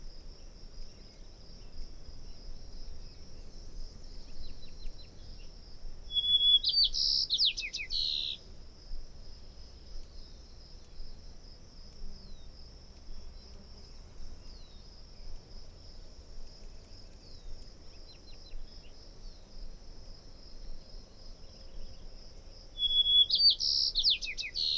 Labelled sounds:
White-crowned Sparrow (Zonotrichia leucophrys)
- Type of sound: song
- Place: Carman Valley, Sierra County, California, United States
- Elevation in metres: 1520
- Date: 2010-06-14 08:20
- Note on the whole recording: singing from a Jeffrey Pine in the middle of a sage patch in the meadow